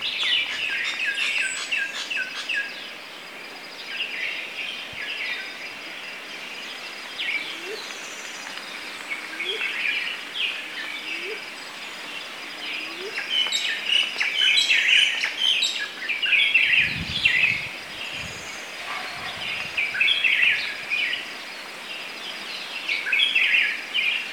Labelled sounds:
Red-whiskered Bulbul (Pycnonotus jocosus)